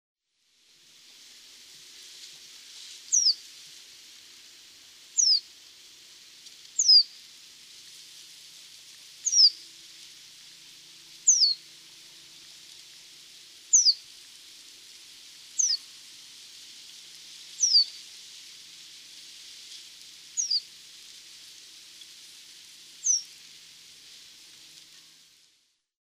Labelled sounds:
Common Reed Bunting (Emberiza schoeniclus)
- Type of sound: call
- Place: Uitkerkse polders, West-Vlaanderen, Belgium
- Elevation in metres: 0
- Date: 2020-09-09 07:40
- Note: Single call from a group of 4 in flight